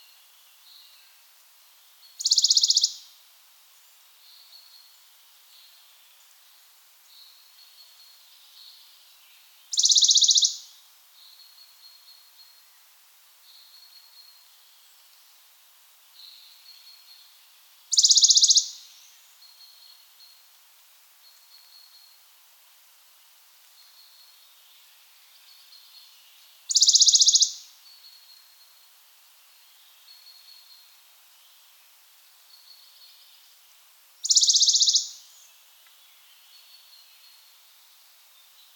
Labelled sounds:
Western Bonelli's Warbler (Phylloscopus bonelli)
- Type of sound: song